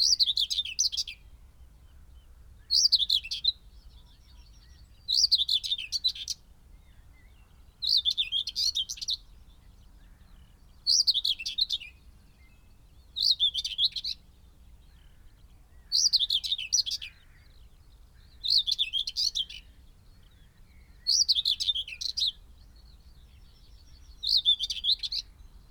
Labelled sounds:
Common Whitethroat (Curruca communis)
- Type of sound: song